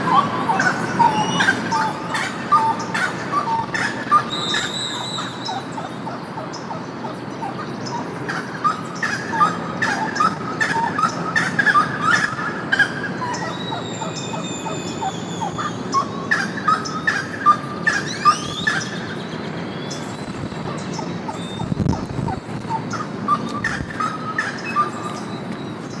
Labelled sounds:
Grey-cowled Wood Rail (Aramides cajaneus)
- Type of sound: song
- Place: Costa del Este, near Panama City, Panama
- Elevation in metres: 0
- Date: 2020-02-24 06:34
- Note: Recorded from the balcony of our condo